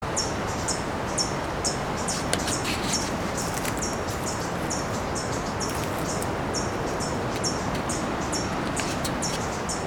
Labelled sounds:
Lesser Violetear (Colibri cyanotus)
- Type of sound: song
- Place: Reserva Curi-cancha, Costa Rica
- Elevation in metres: 1400
- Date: 2017-01-15 09:00